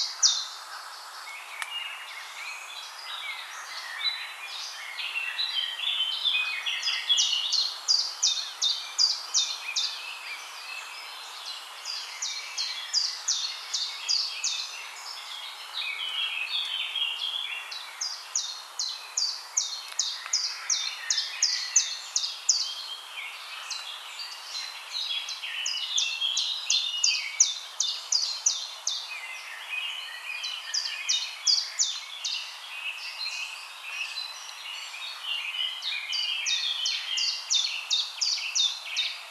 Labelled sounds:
Common Chiffchaff (Phylloscopus collybita)
- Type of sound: song